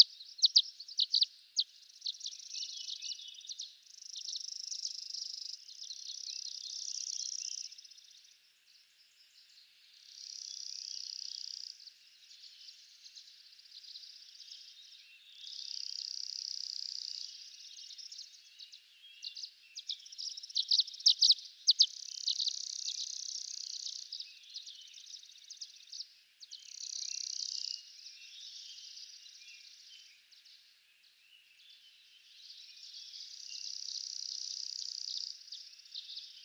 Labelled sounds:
Chipping Sparrow (Spizella passerina)
- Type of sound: song